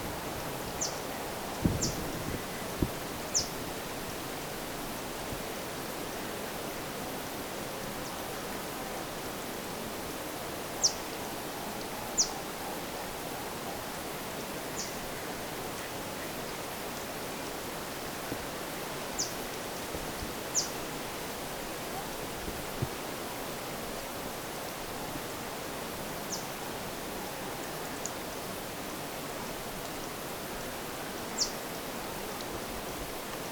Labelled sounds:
Rock Martin (Ptyonoprogne fuligula)
- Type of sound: call
- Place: Rock wall, Chita Forest, southern Udzungwa Scarp (btw Funo and Suni camps), Tanzania
- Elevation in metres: 1348
- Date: 2019-07-22 10:28